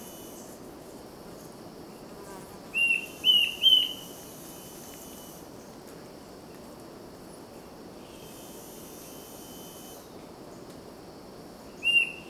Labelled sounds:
Cundinamarca Antpitta (Grallaria kaestneri)
- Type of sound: song